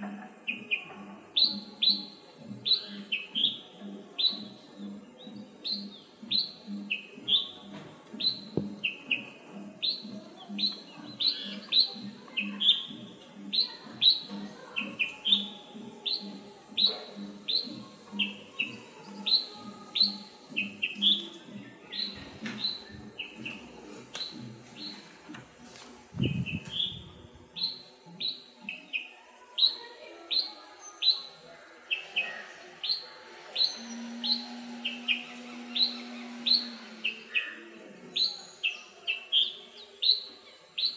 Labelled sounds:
Red-whiskered Bulbul (Pycnonotus jocosus)
- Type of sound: call